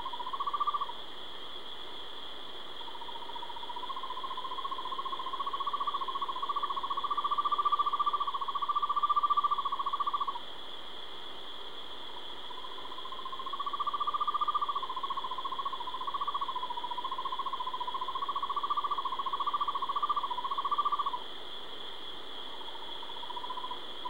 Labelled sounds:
Buff-fronted Owl (Aegolius harrisii)
- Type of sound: song